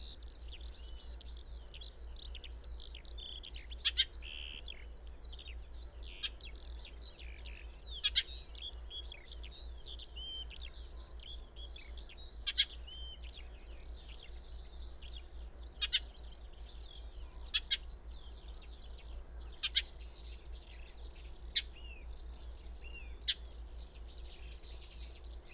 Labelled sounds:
Eurasian Tree Sparrow (Passer montanus)
- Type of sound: call